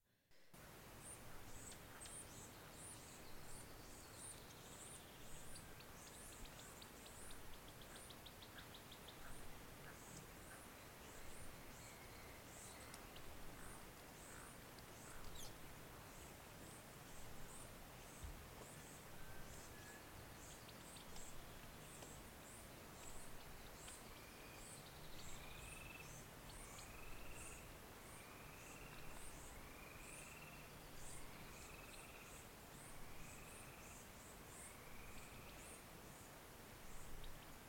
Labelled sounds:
White-throated Toucanet (Aulacorhynchus albivitta)
- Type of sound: song
- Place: SFF Iguaque, Chiquiza, Boyacá, Colombia
- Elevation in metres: 2700
- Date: 1998-02-27